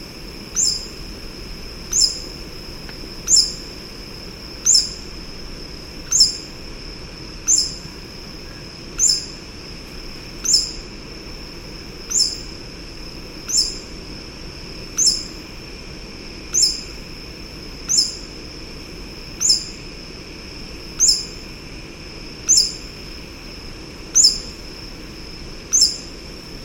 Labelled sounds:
Purple-bearded Bee-eater (Meropogon forsteni)
- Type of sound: call
- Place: Gunung Ambang, Sulawesi, Indonesia
- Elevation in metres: 1300
- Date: 2017-08-02 16:00